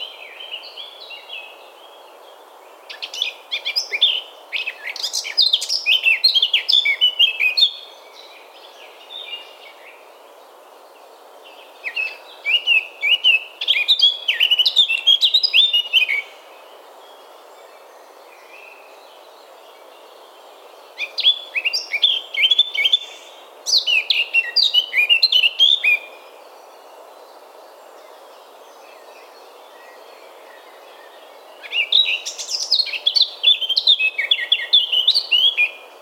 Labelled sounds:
Eurasian Blackcap (Sylvia atricapilla)
- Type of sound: song